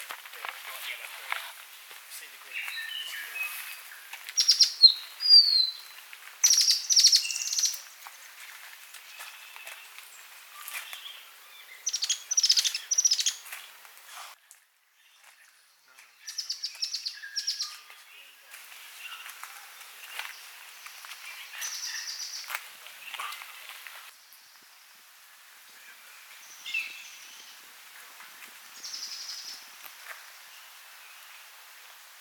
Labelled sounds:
Yellowhead (Mohoua ochrocephala)
- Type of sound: call
- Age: adult
- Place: Traill Park (near Oban), Southland District, Southland, New Zealand
- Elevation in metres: 40
- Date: 2022-12-12 14:00
- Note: Single individual calling from trees near trail